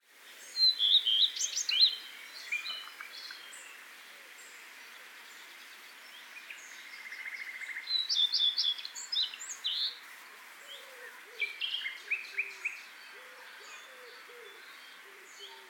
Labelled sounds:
Common Redstart (Phoenicurus phoenicurus)
- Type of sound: song
- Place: South Park (near Głogów), Dolnośląskie Voivodeship, Poland
- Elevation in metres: 110
- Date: 2022-05-03 09:00